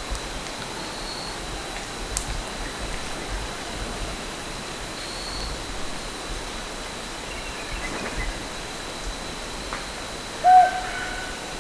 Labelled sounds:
Pemba Scops Owl (Otus pembaensis)
- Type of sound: song